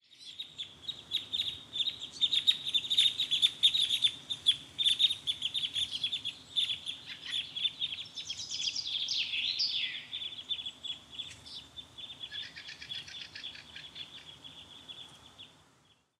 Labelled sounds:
Parrot Crossbill (Loxia pytyopsittacus)
- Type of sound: flight call
- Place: Kåddis, Umeå, Västerbottens län, Sweden
- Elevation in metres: 60
- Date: 2023-06-25 06:00